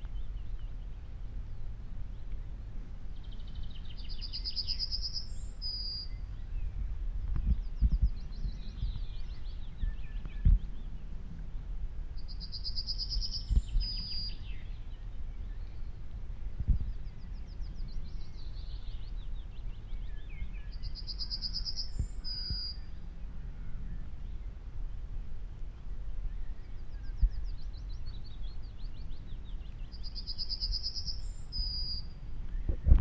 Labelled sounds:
Yellowhammer (Emberiza citrinella)
- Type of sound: song